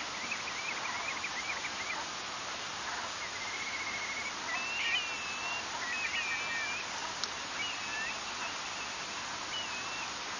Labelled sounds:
Eurasian Whimbrel (Numenius phaeopus)
- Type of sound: call